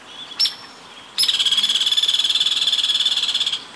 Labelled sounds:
Hairy Woodpecker (Leuconotopicus villosus)
- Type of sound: call
- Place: White Caps Campground, Lake Willoughby, Vermont, United States
- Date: 2002-07-15
- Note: Agitated contact call and rattle (after playback)